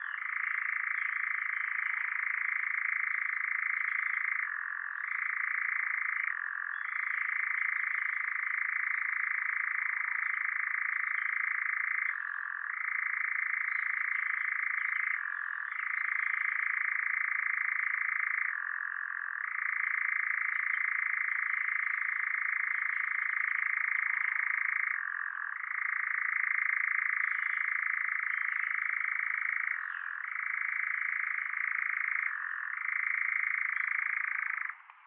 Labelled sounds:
European Nightjar (Caprimulgus europaeus)
- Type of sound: song
- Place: Fontaine-le-Comte, Vienne, Nouvelle-Aquitaine, France
- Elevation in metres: 140
- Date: 2020-05-23 22:02